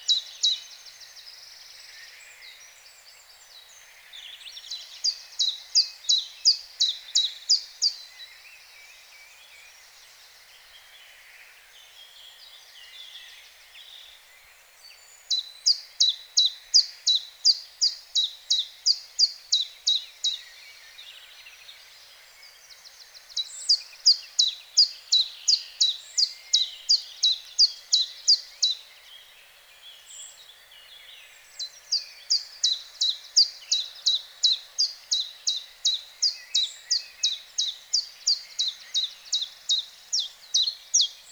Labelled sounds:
Common Chiffchaff (Phylloscopus collybita)
- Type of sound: song